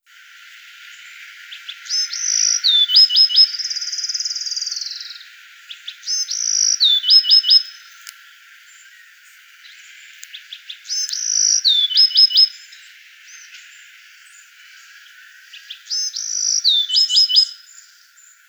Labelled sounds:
Bewick's Wren (Thryomanes bewickii)
- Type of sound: song
- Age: adult
- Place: Bandon, Coos County, Oregon, United States
- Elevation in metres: 0
- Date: 2021-04-28 13:52